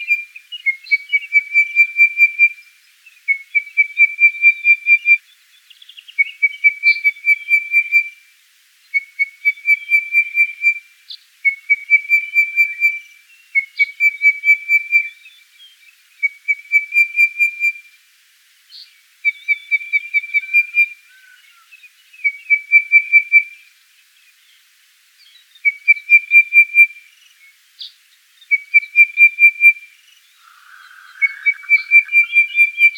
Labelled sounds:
Orange-breasted Bushshrike (Chlorophoneus sulfureopectus)
- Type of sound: song
- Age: adult
- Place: JB Marks Local Municipality, Southern DC, North West, South Africa
- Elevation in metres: 1500
- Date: 2019-12-11 05:00
- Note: Good call from thorn tree of bird outside of its normal distribution